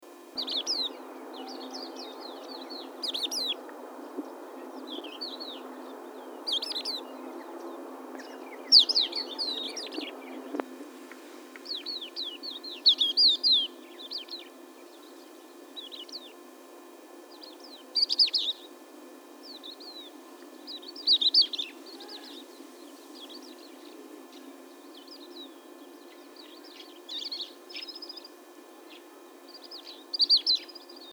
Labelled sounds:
Crested Lark (Galerida cristata)
- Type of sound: call
- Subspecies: chendoola
- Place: Sultanpur Bird Sanctuary, India
- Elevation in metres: 220
- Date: 2013-01-30 07:50
- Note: [Unfortunately affected by electrical interference]